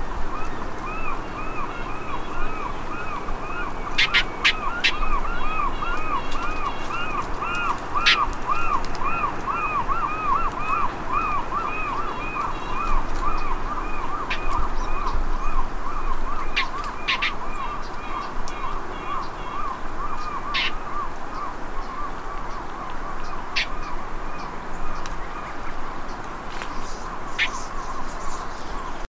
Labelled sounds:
Bewick's Wren (Thryomanes bewickii)